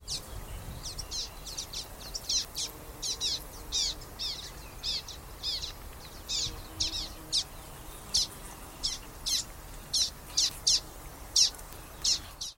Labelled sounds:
Common Waxbill (Estrilda astrild)
- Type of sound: call
- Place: Estuário do Âncora, Caminha, Viana do Castelo, Portugal
- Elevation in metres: 0
- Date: 2022-07-17 06:21